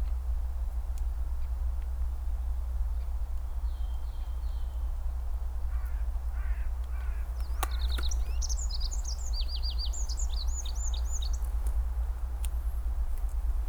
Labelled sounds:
Olive-backed Pipit (Anthus hodgsoni)
- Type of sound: song